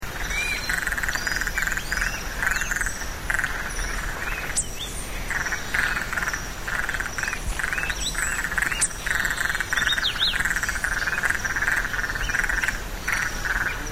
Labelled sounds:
Gilded Barbet (Capito auratus)
- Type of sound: call, (alarm?) calls
- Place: Km 6 on road to Warnes, Riberalta, Beni, Bolivia
- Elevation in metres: 135
- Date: 1994-03-29 7:30